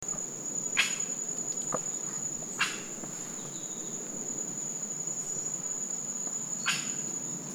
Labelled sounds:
Yellow-rumped Cacique (Cacicus cela)
- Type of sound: call
- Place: Ipê - Belmonte, Bahia, Brazil
- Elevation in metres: 80
- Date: 2015-09-23 07:00